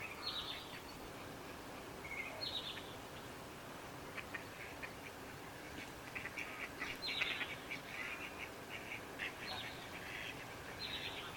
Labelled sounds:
Wood Sandpiper (Tringa glareola)
- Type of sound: call
- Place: Saint-Jean-le-Thomas, Manche, Normandie, France
- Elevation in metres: 10
- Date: 2021-05-02 12:00